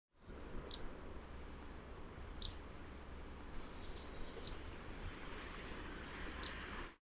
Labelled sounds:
Blackburnian Warbler (Setophaga fusca)
- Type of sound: call
- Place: Day Creek Campground, Pocohantas Co., West Virginia, United States
- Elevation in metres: 1011
- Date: 2010-05-03 13:00